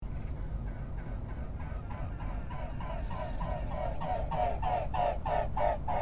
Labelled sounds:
Mute Swan (Cygnus olor)
- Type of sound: flight call
- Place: Arrondissement de Lisieux (near Petiville), Calvados, Normandie, France
- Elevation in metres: 20
- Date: 2024-01-27 10:30